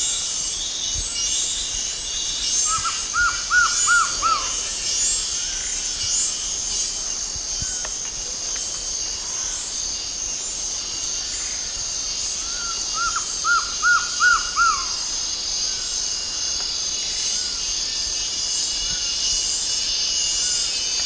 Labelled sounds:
Collared Trogon (Trogon collaris)
- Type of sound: song